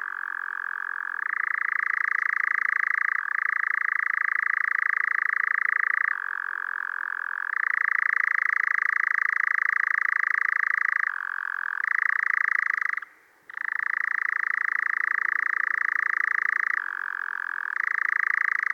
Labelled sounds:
European Nightjar (Caprimulgus europaeus)
- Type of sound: Song